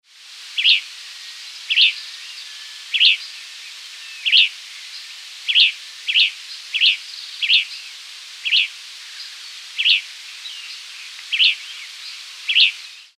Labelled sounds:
Chilean Elaenia (Elaenia chilensis)
- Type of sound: song
- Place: PN Lago Puelo, Chubut, Argentina